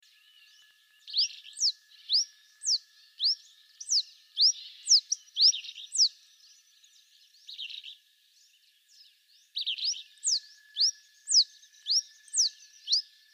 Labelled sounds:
Blue-and-yellow Tanager (Rauenia bonariensis)
- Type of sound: dawn song
- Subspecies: composita
- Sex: male
- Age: adult
- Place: Reserva Paraba Frente Roja (Armonia), Departamento de Cochabamba, Bolivia
- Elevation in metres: 1500
- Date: 2021-11-22 05:20
- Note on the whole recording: exposed perch 7 m up on top of a tree